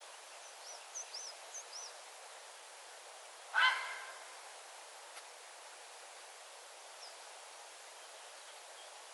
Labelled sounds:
Grey Heron (Ardea cinerea)
- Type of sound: flight call
- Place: Stadtwald Augsburg, WEST OF LANGES GERÄUMT, Germany
- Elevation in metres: 500
- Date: 2015-06-07 06:00